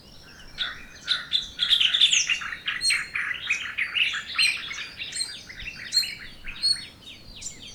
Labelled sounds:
White-browed Bulbul (Pycnonotus luteolus)
- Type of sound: call
- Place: IIT Madras, Chennai, Tamil Nadu, India
- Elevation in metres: 10
- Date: 2019-04-06 06:30